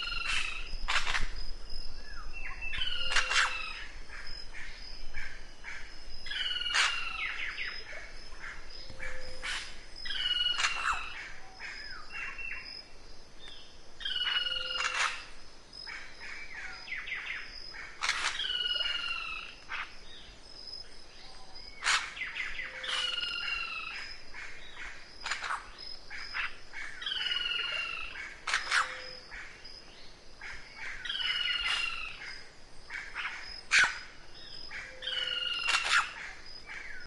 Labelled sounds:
Crested Oropendola (Psarocolius decumanus)
- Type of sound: call